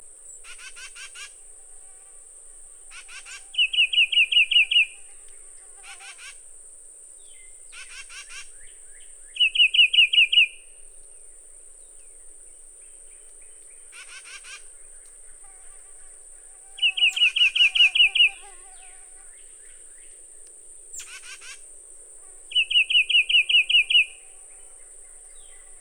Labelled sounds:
Black-crested Titmouse (Baeolophus atricristatus)
- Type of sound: call, song
- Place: Welder Wildlife Refuge, San Patricio County, Texas, United States
- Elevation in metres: 12
- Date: 2008-05-31 08:29